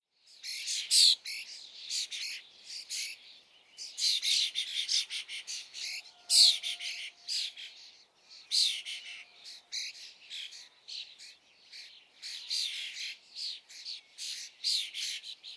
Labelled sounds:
Common Starling (Sturnus vulgaris)
- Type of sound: call
- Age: juvenile
- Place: Esiküla, Hiiumaa vald, Hiiu maakond, Estonia
- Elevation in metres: 0
- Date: 2019-06-01 05:00
- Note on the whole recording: Large flock of both adults and juveniles feeding on coastal meadow